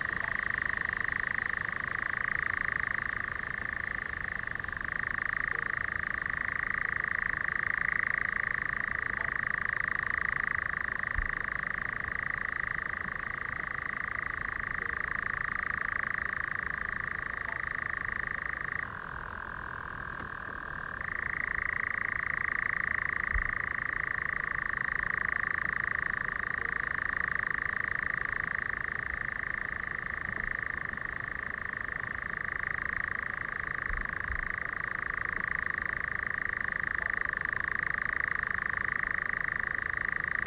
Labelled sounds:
European Nightjar (Caprimulgus europaeus)
- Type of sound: song